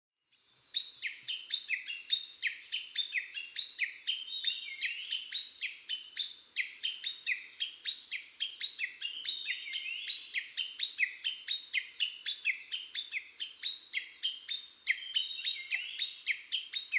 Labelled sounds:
Japanese Bush Warbler (Horornis diphone)
- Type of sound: song
- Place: Karuizawa forest, Nagano Prefecture, Japan
- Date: 2015-05-18 8:00
- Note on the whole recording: Alternative song